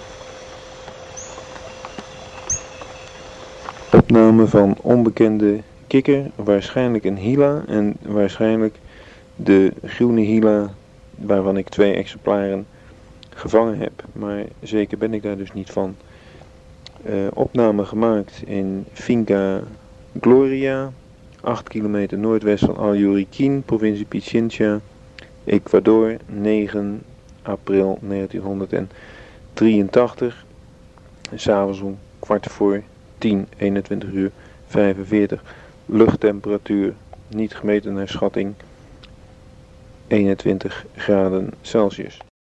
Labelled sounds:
Hyloscirtus alytolylax